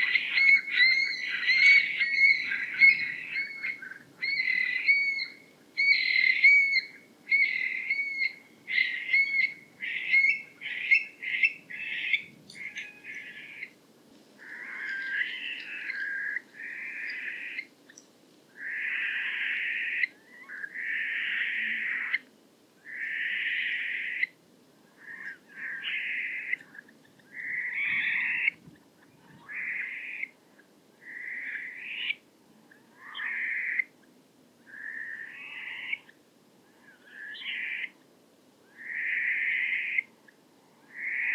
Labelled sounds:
Eurasian Stone-curlew (Burhinus oedicnemus)